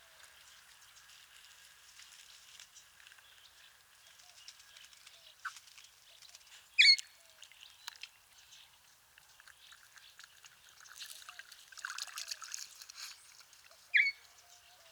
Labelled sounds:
Blue Mockingbird (Melanotis caerulescens)